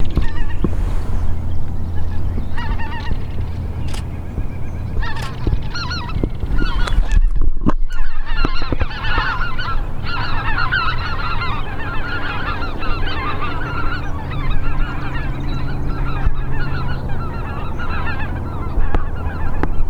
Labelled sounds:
Greater White-fronted Goose (Anser albifrons)
- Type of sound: flight call
- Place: Independence, Buchanan County, Iowa, United States
- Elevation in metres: 280
- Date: 2022-03-14 10:00
- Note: Unmodified recording. On my way from Escanaba, MI to Lincoln, NE, stayed overnight in Prairie du Chien, WI and then took a break in Independence, IA, where I stood on the muddy bank of a river with a very long native American name. As I stood there, I heard geese overhead that did not sound like Canada Geese and recorded and photographed them. They were Greater White-fronted Geese, about 50 in a loose, unorganized flock. It wasn't clear whether they had been in the river or whether they were planning to land nearby, but they were not high up -- just about 40 feet. Photograph on Flickr